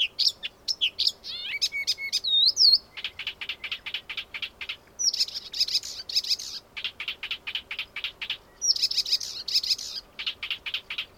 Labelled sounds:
Blyth's Reed Warbler (Acrocephalus dumetorum)
- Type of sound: song